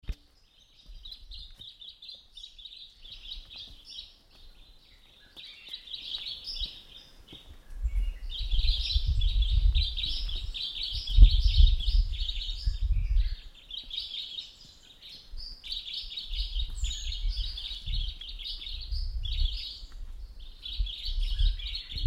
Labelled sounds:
Yellow-throated Apalis (Apalis flavigularis)
- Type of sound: call
- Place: Phalombe, Southern Region, Malawi
- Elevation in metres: 2000
- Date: 2013-12-18 08:30